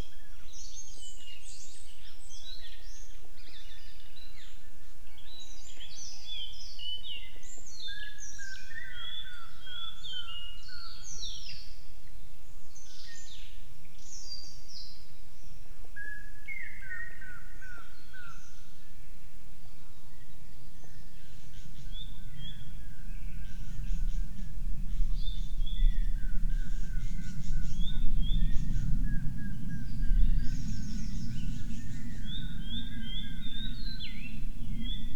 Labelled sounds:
Palani Laughingthrush (Montecincla fairbanki)
- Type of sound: song